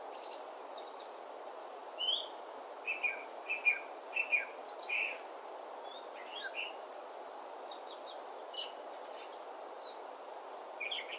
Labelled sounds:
Song Thrush (Turdus philomelos)
- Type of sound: song